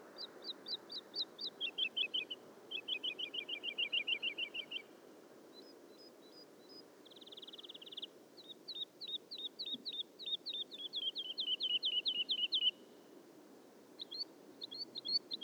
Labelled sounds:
Woodlark (Lullula arborea)
- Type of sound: song
- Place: Kåddis, Umeå, Västerbottens län, Sweden
- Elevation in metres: 60
- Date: 2018-05-10 20:00